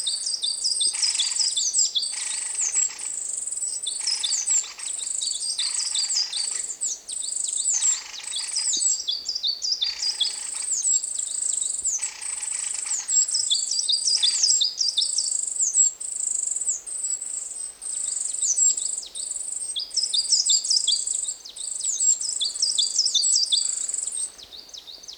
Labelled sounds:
Coal Tit (Periparus ater)